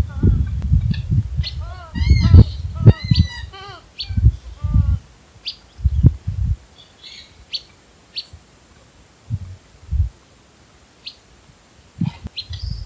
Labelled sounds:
Willow Flycatcher (Empidonax traillii)